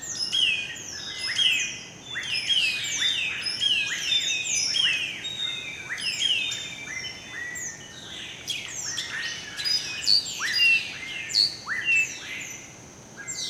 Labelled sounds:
Melodious Blackbird (Dives dives)
- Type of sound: call